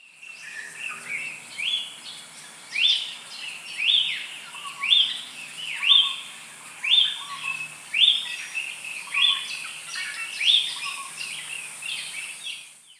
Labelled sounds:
Yellow Honeyeater (Stomiopera flava)
- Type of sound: call, song
- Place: Cattana Wetlands, Queensland, Australia
- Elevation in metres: 10
- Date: 2017-01-22 08:00